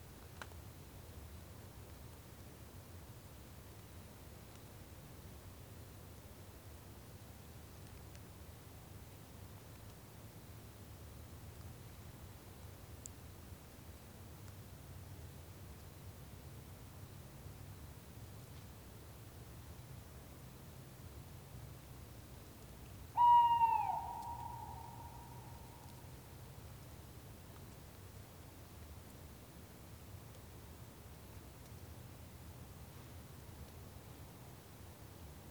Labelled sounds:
Tawny Owl (Strix aluco)